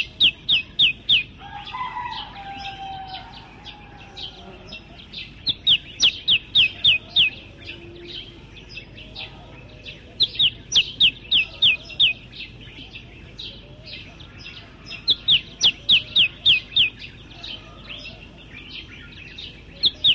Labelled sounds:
Splendid Sunbird (Cinnyris coccinigastrus)
- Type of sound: song